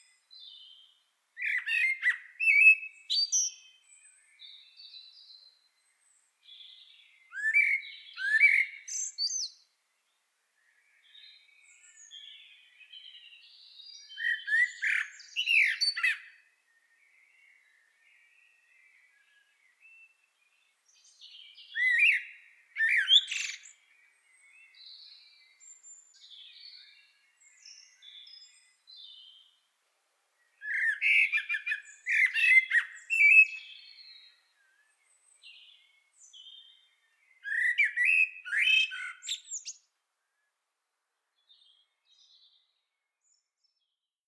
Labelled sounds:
Common Blackbird (Turdus merula)
- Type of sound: dawn song